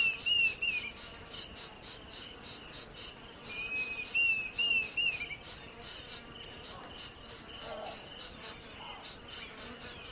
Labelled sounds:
Diederik Cuckoo (Chrysococcyx caprius)
- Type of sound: song